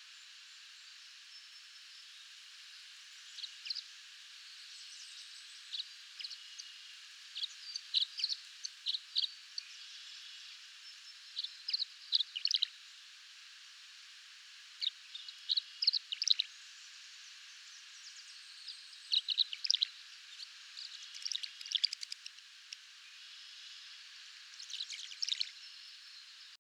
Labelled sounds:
Tree Swallow (Tachycineta bicolor)